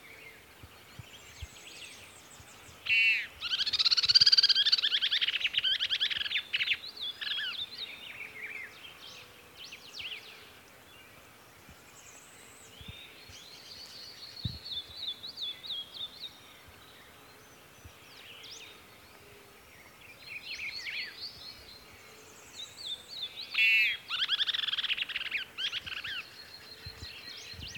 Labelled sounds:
Suiriri Flycatcher (Suiriri suiriri)
- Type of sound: call, song
- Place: Blumental, Teniente Primero Manuel Irala Fernández, Presidente Hayes, Paraguay
- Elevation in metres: 110
- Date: 2014-09-21 07:00